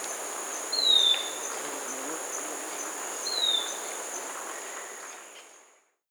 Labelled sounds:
Blue-naped Chlorophonia (Chlorophonia cyanea)
- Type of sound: call
- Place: Reserva Natural La Isla Escondida, Orito, Putumayo, Colombia
- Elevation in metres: 850
- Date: 2020-12-02 16:00